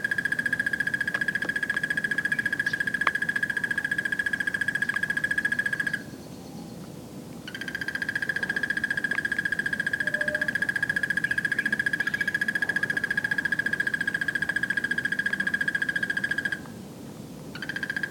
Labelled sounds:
Crested Barbet (Trachyphonus vaillantii)
- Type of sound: song